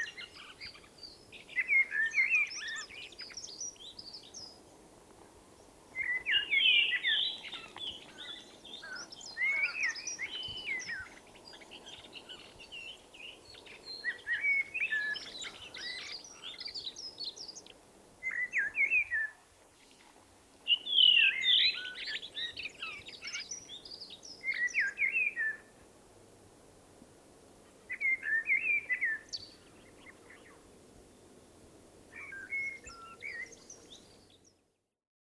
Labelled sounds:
Mistle Thrush (Turdus viscivorus)
- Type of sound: song